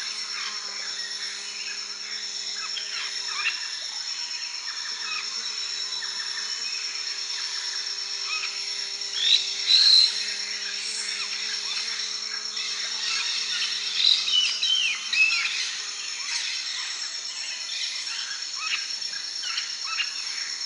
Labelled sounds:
White-bellied Parrot (Pionites leucogaster)
- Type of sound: call